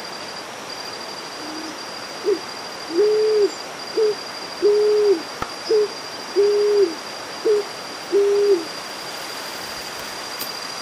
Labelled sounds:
Scaled Pigeon (Patagioenas speciosa)
- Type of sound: song
- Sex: male
- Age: adult
- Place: Santa Rita do Novo Destino, Goiás, Chácara Jayrson, Brazil
- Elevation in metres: 500
- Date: 2022-05-04 6:56